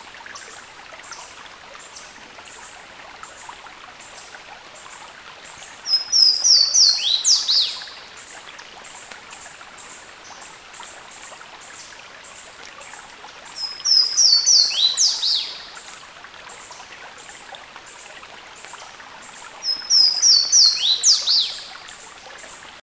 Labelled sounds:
Swainson's Warbler (Limnothlypis swainsonii)
- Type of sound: song